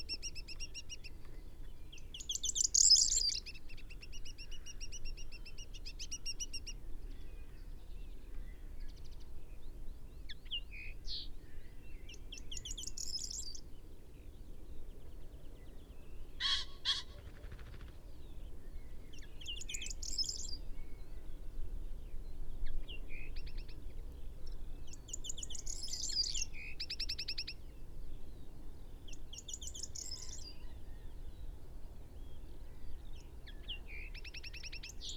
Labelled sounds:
Corn Bunting (Emberiza calandra)
- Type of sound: song
- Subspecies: calandra
- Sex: male
- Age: adult
- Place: Ryedale District (near West Lutton), North Yorkshire, England, United Kingdom
- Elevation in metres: 90
- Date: 2022-04-11 08:10